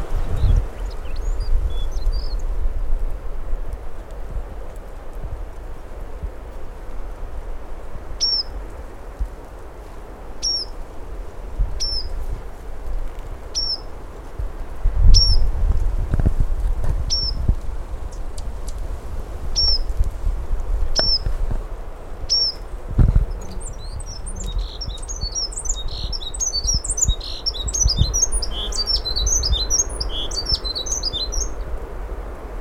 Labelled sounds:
Timberline Wren (Thryorchilus browni)
- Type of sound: song
- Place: Chirripó National Park, Perez Zeledon, San Jose, Costa Rica
- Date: 2009-07-22